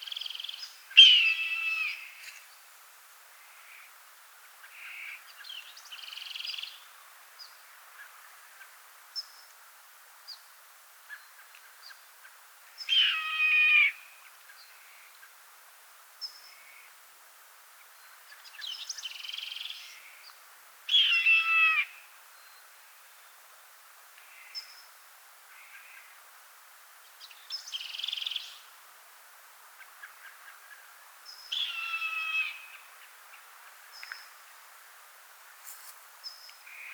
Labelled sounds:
Red-tailed Hawk (Buteo jamaicensis)
- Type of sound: flight call